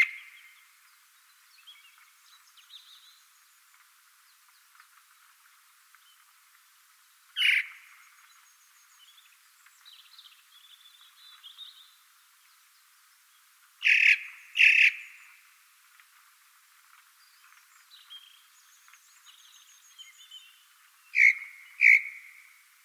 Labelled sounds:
Ring Ouzel (Turdus torquatus)
- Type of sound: song